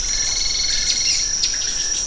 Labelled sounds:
Gabon Woodpecker (Dendropicos gabonensis)
- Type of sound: call
- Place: Djomo, Bayanga, Sangha-Mbare, Central African Republic
- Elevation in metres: 380
- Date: 2021-02-14 07:30